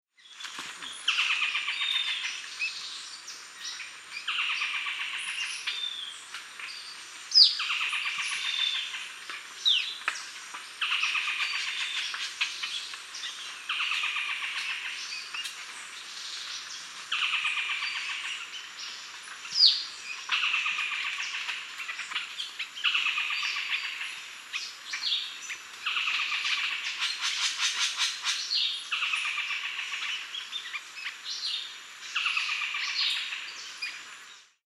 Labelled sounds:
Chiriqui Foliage-gleaner (Automolus exsertus)
- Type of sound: song
- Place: Esquinas lodge, Piedras Blancas NP, Puntarenas, Costa Rica
- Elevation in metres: 100
- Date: 2010-03-20 10:35
- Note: (Background: Buff-throated Foliagegleaner)